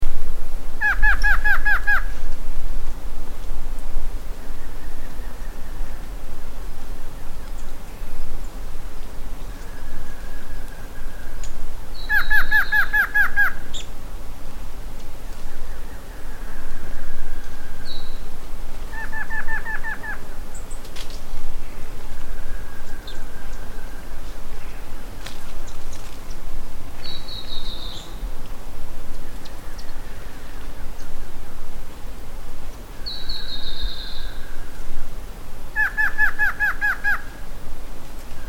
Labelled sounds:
Variable Antshrike (Thamnophilus caerulescens)
- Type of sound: song
- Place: Sao Bernardo, lower Pico da Caledônia, Nova Friburgo, RJ, Brazil
- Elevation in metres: 1500
- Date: 2014-08-21 13:24
- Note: Natural song from bird in relatively open mid-stature forest near main road